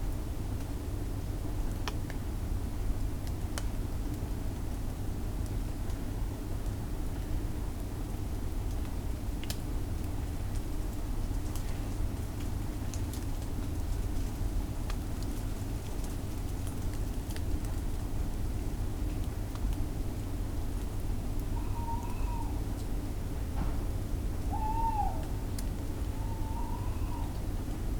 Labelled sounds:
Tawny Owl (Strix aluco)
- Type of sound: call